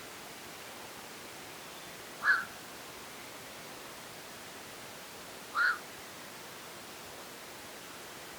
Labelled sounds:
Black-crowned Night Heron (Nycticorax nycticorax)
- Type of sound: call, flight call, nocturnal flight call
- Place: Tombeek Kerkstraat (near Overijse), Vlaams-Brabant, Vlaanderen, Belgium
- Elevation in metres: 50
- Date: 2023-05-15 03:50